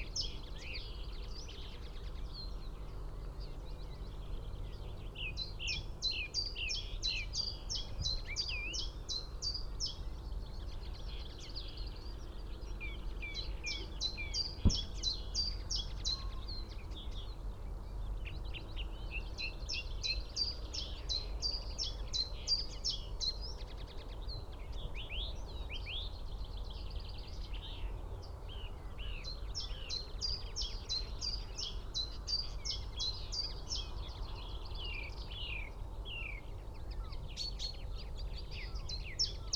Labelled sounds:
Common Chiffchaff (Phylloscopus collybita)
- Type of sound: song